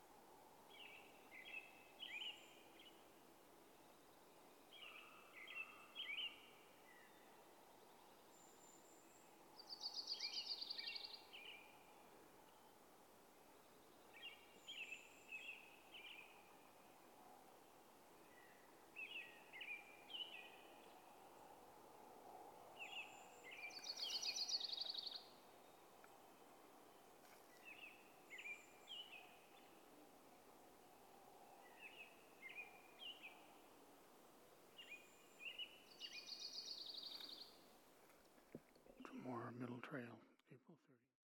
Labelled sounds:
Myrtle Warbler (Setophaga coronata)
- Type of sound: song